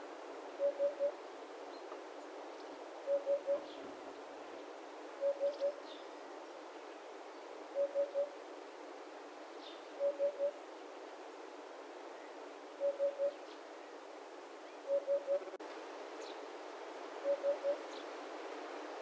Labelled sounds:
Eurasian Hoopoe (Upupa epops)
- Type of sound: song